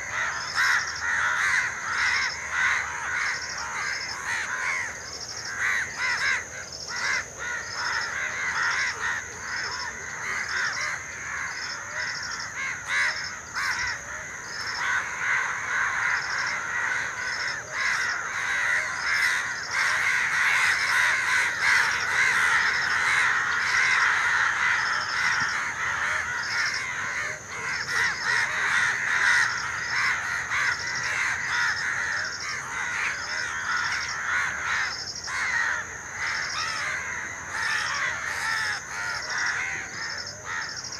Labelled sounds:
House Crow (Corvus splendens)
- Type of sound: flight call